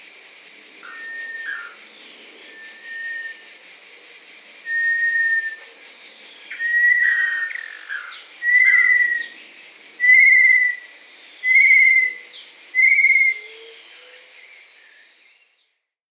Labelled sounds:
Little Tinamou (Crypturellus soui)
- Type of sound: song
- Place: Mana Dulce, Cundinamarca, Colombia
- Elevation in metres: 380
- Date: 2020-03-21 09:00